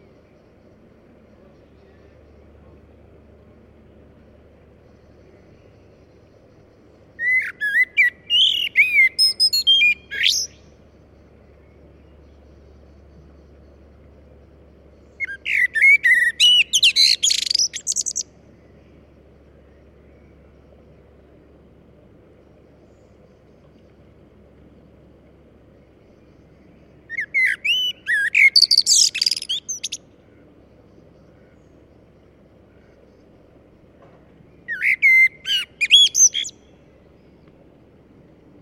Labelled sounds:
Common Blackbird (Turdus merula)
- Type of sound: song